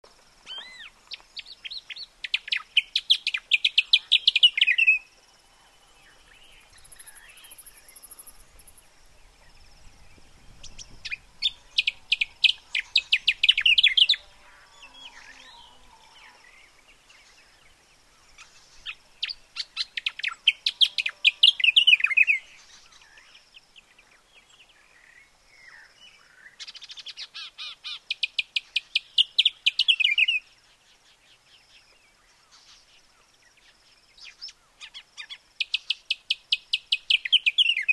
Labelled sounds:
Moustached Grass Warbler (Melocichla mentalis)
- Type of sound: song
- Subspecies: amauroura
- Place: northeast of Lk Mburo NP, Uganda
- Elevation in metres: 1300
- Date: 2015-09-11 17:52